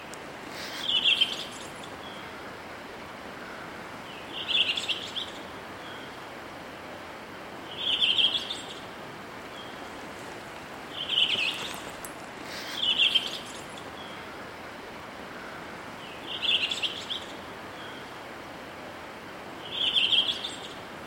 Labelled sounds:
Glossy-black Thrush (Turdus serranus)
- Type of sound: song
- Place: Merida, La Azulita, universidad de los andes, Venezuela
- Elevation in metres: 1400
- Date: 2007-03-18 00:00